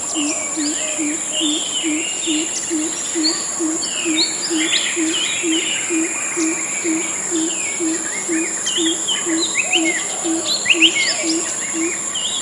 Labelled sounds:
Greater Coucal (Centropus sinensis)
- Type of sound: song
- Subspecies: bubutus
- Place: Kota Kinabalu District (near Kota Kinabalu), Bahagian Pantai Barat, Sabah, Malaysia
- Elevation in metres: 10
- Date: 2022-08-04 08:30